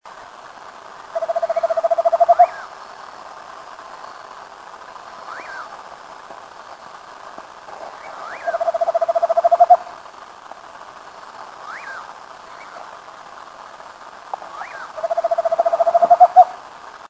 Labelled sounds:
Tropical Screech Owl (Megascops choliba)
- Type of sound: song
- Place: Estação Ecológica de Murici, Alagoas, Brazil
- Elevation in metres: 550
- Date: 2003-08-16 04:00
- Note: observed in open area